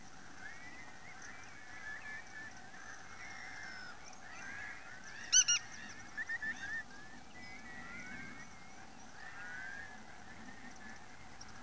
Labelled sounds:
Bar-tailed Godwit (Limosa lapponica)
- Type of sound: call, flight call
- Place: Tacumshin Lake (East End), County Wexford, Ireland
- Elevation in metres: 0
- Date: 2023-08-24 05:00